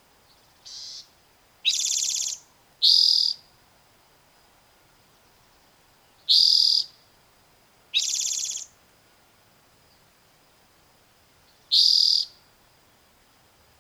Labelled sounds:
Spotted Towhee (Pipilo maculatus)
- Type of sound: song